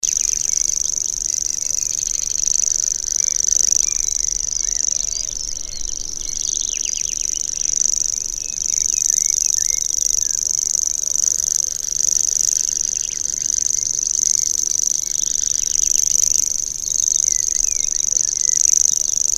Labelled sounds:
Common Grasshopper Warbler (Locustella naevia)
- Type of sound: song
- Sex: male
- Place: Dervaig, Argyll and Bute, Scotland, United Kingdom
- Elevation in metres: 0
- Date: 2011-05-01 05:34
- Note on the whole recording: Grasshopper warbler soundscape ... not filtered ... parabolic